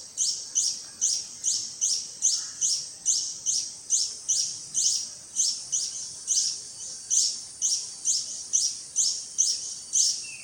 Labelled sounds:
Long-billed Hermit (Phaethornis longirostris)
- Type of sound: song